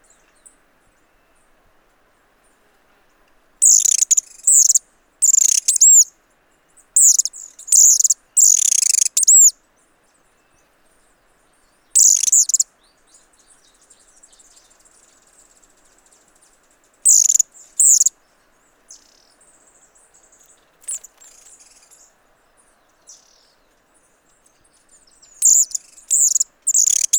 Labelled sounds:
Unstreaked Tit-Tyrant (Uromyias agraphia)
- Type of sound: call